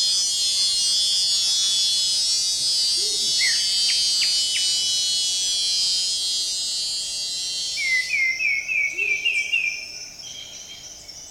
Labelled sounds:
Lawrence's Thrush (Turdus lawrencii)